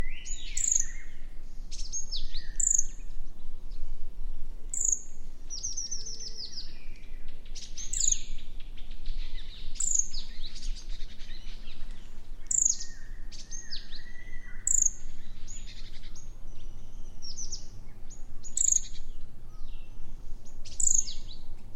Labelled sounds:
Pale-billed Flowerpecker (Dicaeum erythrorhynchos)
- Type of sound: call
- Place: Tanasa, Thane, Maharashtra, India
- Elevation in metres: 120
- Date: 2019-01-12 06:30